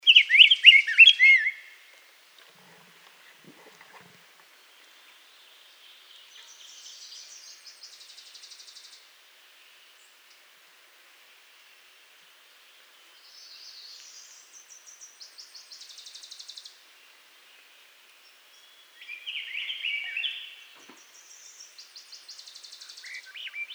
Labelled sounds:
Rose-breasted Grosbeak (Pheucticus ludovicianus)
- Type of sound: song
- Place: Luyben Mainline Access Road, Liard Highway, British Columbia, Canada
- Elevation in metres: 500
- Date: 2014-06-15 10:33